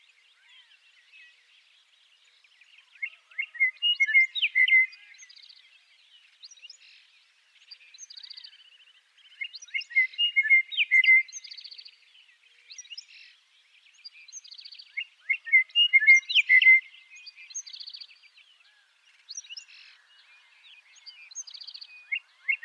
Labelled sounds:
Scott's Oriole (Icterus parisorum)
- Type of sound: dawn song